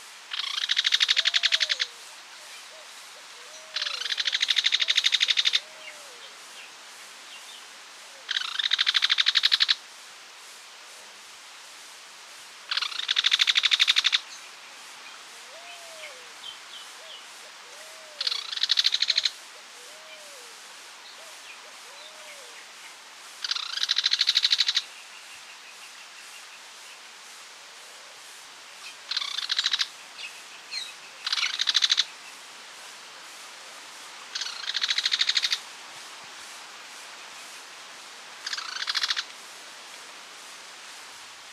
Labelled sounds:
Yellow-chinned Spinetail (Certhiaxis cinnamomeus)